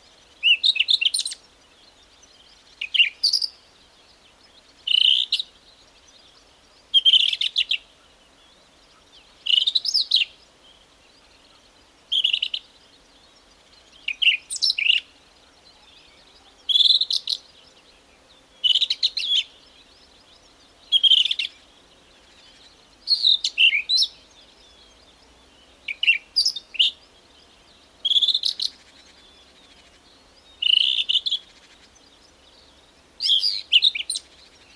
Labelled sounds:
Rufous-tailed Scrub Robin (Cercotrichas galactotes)
- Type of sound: song